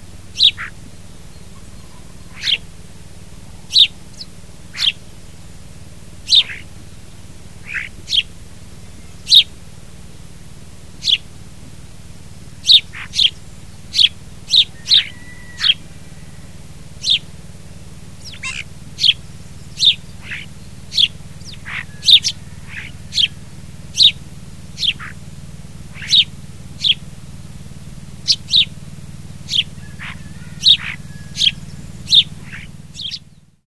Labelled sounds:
Eurasian Tree Sparrow (Passer montanus)
- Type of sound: call